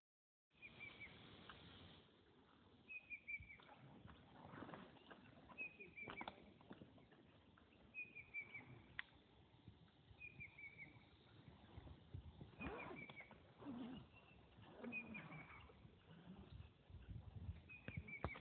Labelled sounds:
Banded Bay Cuckoo (Cacomantis sonneratii)
- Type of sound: song
- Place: Melur Slope R.F., Coimbatore, Tamil Nadu, India
- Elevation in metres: 500
- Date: 2017-05-18 11:00
- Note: The call was from the thick canopies of the tall evergreen forest.. Similar to Indian Cuckoo but as there was a slight difference in the note, I suspected some other cuckoo. It could well be Indian cuckoo